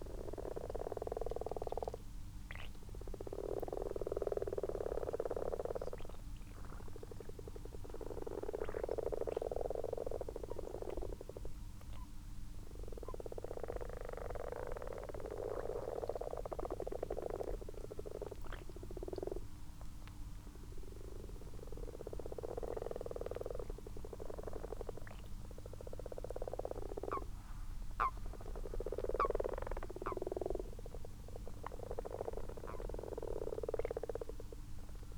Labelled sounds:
Common Frog (Rana temporaria)
- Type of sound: advertisement call